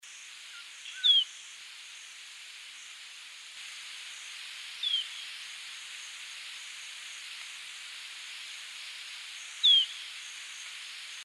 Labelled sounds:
Plumbeous Seedeater (Sporophila plumbea)
- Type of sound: call
- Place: Rio Curiaú, Macapá, Amapá, Brazil
- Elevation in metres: 15
- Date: 1996-11-18 7:20
- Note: DCB 124-12